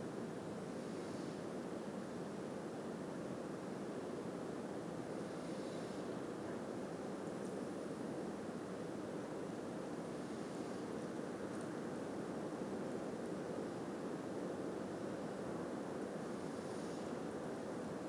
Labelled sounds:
Western Barn Owl (Tyto alba)